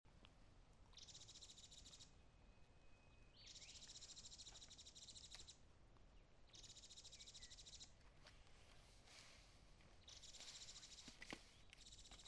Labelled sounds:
Vinous-throated Parrotbill (Sinosuthora webbiana)
- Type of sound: call
- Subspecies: suffusa
- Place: hill park above Pingwu, Sichuan, China
- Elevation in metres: 1400
- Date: 2016-05-31 18:00
- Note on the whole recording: Presumably same two birds as in previous cut, calling in same area of roadside shrubbery, later the same afternoon